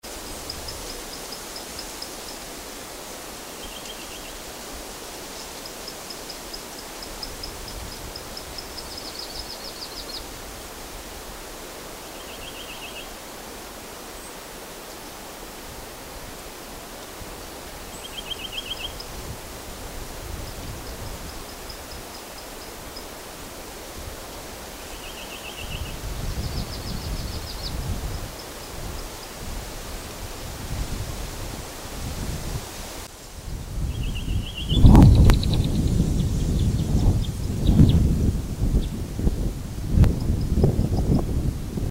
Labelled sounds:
Bar-tailed Treecreeper (Certhia himalayana)
- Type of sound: call
- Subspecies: himalayana
- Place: Cheer Pheasant overlook, Pangot, Uttarakhand, India
- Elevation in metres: 2200
- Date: 2011-03-02
- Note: bird calling above me with a White-tailed Nuthatch, a burst of wind at the end sets them off